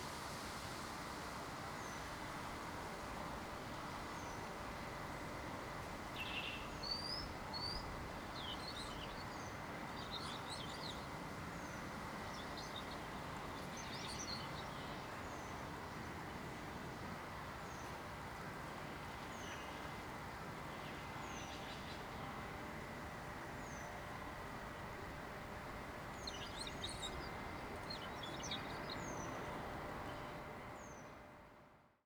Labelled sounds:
White-capped Redstart (Phoenicurus leucocephalus)
- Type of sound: call, song
- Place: Jinhongyuan, Shanghai, China
- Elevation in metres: 10
- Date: 2023-12-14 11:48